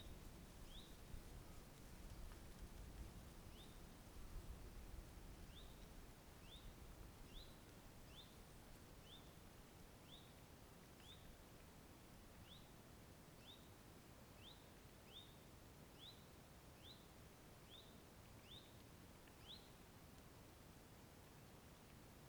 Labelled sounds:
Common Chiffchaff (Phylloscopus collybita)
- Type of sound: call